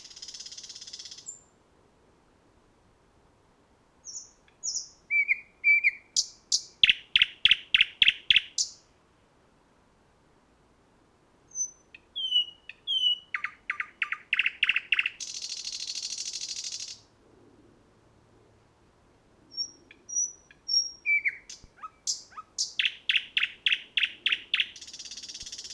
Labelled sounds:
Thrush Nightingale (Luscinia luscinia)
- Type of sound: song